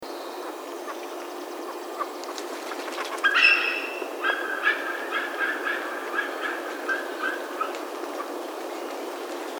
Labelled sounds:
Sclater's Monal (Lophophorus sclateri)
- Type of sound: flight call
- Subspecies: arunachalensis
- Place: Mishmi Hills nr Muyudia Pass, Arunachal Pradesh, India
- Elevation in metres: 2600
- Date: 2013-04-07 07:02